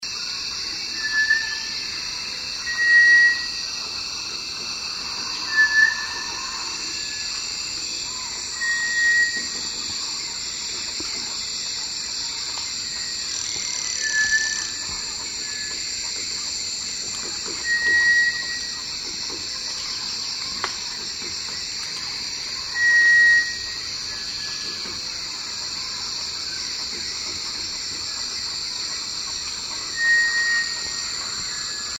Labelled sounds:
Cinereous Tinamou (Crypturellus cinereus)
- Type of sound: song
- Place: Reserva Extrativista Alto Juruá. Caipora, Brazil
- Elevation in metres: 240
- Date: 1999-09-20 08:35
- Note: in tabocal (bamboo) - 2 birds singing at different frequencies - are both cinereus, or is the lower song by soui?